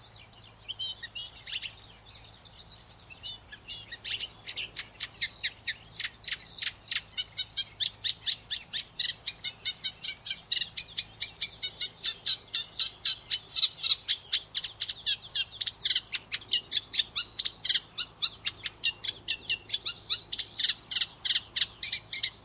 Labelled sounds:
Eurasian Reed Warbler (Acrocephalus scirpaceus)
- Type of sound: song